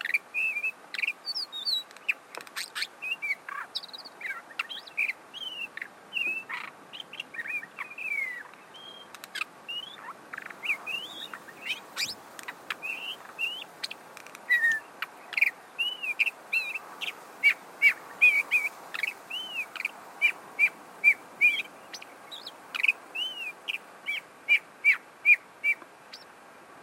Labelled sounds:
Ant-eating Chat (Myrmecocichla formicivora)
- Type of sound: song